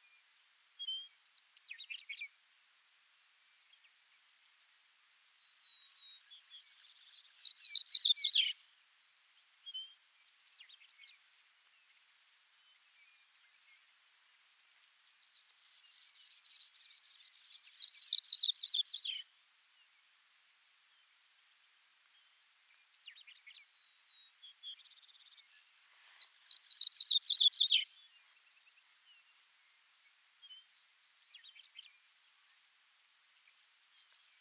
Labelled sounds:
Sprague's Pipit (Anthus spragueii)
- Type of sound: flight song